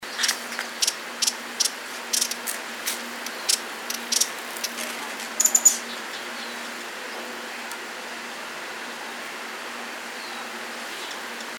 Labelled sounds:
Broad-billed Hummingbird (Cynanthus latirostris)
- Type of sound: call
- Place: SW Patagonia, Arizona, United States
- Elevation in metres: 1200
- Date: 2012-08-25 16:30
- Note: Calls and chase call from a bird (sex not noted) that approached me, then retreated; feeders at ranch house